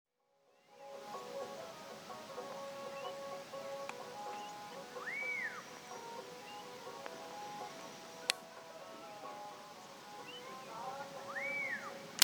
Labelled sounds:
Great Parrotbill (Conostoma aemodium)
- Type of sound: call
- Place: Pangolakha WLS, East Sikkim, Sikkim, India
- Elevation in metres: 3700
- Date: 2021-03-23 07:06